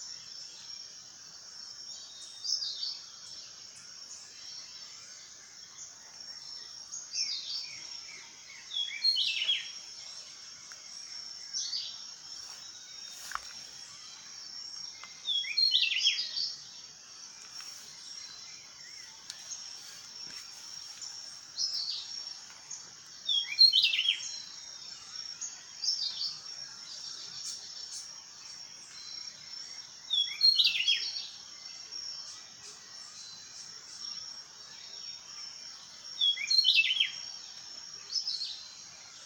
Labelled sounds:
Rufous-breasted Wren (Pheugopedius rutilus)
- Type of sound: song